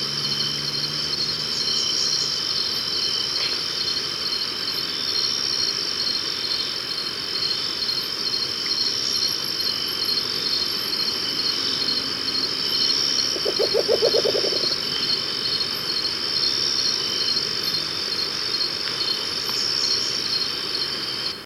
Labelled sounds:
Band-bellied Owl (Pulsatrix melanota)
- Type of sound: duet